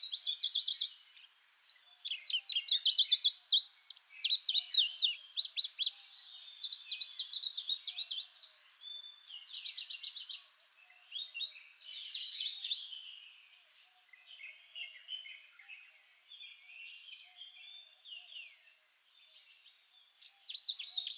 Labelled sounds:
Pallas's Leaf Warbler (Phylloscopus proregulus)
- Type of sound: song